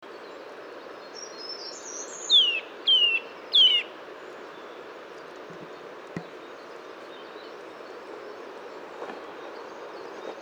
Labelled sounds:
Eurasian Nuthatch (Sitta europaea)
- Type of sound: song
- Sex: male
- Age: adult
- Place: Opoul-Périllos, Pyrénées-Orientales, Languedoc-Roussillon, France
- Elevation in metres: 300
- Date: 2020-03-05 08:30